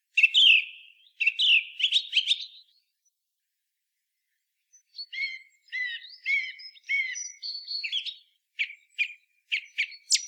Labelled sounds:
Song Thrush (Turdus philomelos)
- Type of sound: song